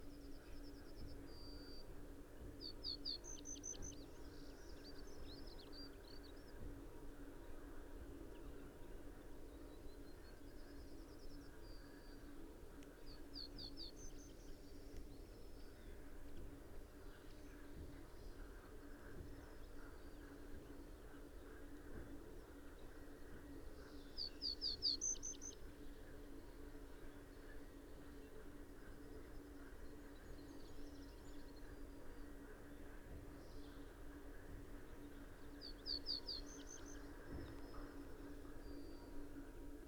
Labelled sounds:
Common Reed Bunting (Emberiza schoeniclus)
- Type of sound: song
- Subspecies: schoeniclus
- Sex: male
- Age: adult
- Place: Ryedale District, (near Helperthorpe), North Yorkshire, England, United Kingdom
- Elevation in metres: 80
- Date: 2020-07-19 06:32